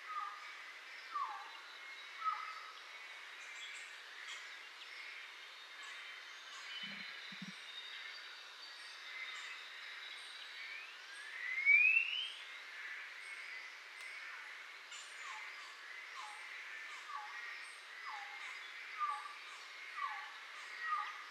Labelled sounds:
Resplendent Quetzal (Pharomachrus mocinno)